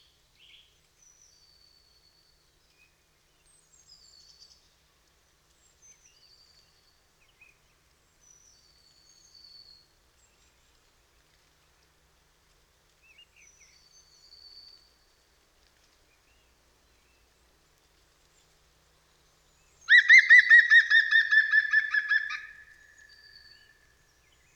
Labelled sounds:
European Green Woodpecker (Picus viridis)
- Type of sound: song